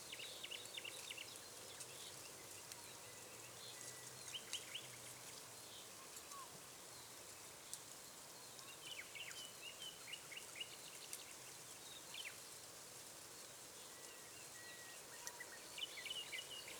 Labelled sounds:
Common Chiffchaff (Phylloscopus collybita)
- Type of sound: song